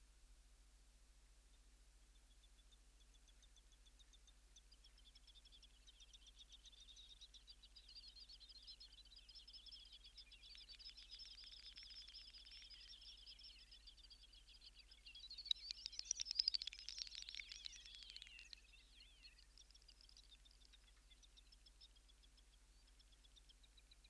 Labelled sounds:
Great Snipe (Gallinago media)